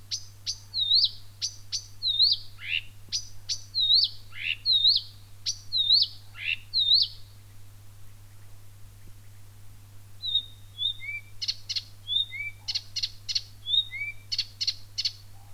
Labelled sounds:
Blyth's Reed Warbler (Acrocephalus dumetorum)
- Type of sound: song